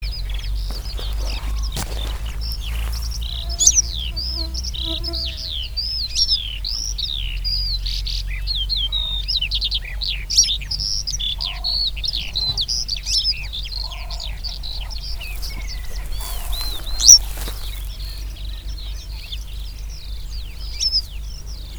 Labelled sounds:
Eurasian Skylark (Alauda arvensis)
- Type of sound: song
- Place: Abzelilovskiy rayon, Respublika Bashkortostan, Russian Federation
- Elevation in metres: 400
- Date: 2016-05-06 08:00